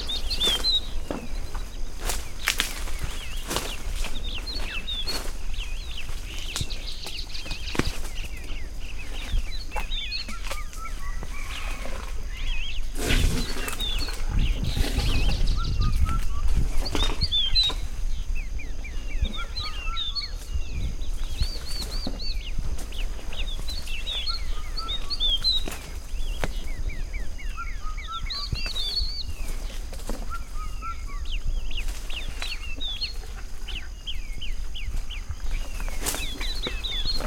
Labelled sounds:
Slender-billed Babbler (Argya longirostris)
- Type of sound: song